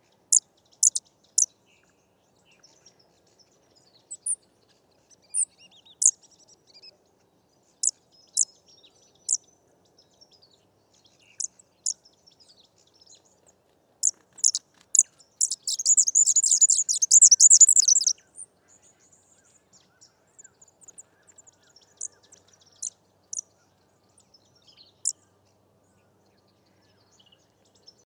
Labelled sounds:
Superb Fairywren (Malurus cyaneus)
- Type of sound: call